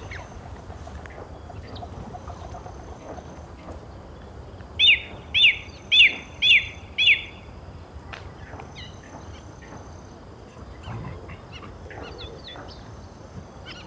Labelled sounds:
White-collared Blackbird (Turdus albocinctus)
- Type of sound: song